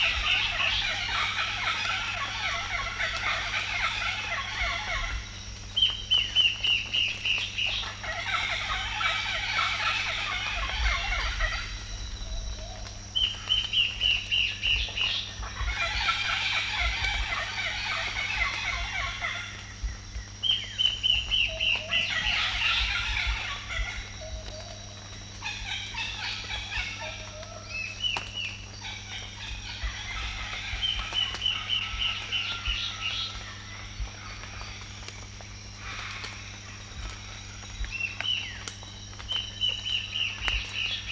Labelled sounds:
Peruvian Warbling Antbird (Hypocnemis peruviana)
- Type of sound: song